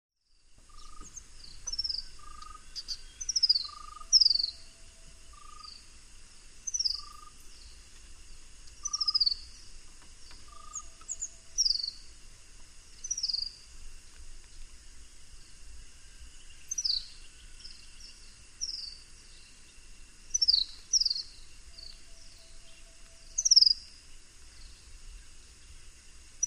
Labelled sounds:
Blue-throated Brown Sunbird (Cyanomitra cyanolaema)
- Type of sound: call
- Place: Kakum National Park, Ghana
- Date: 2022-03-22 17:30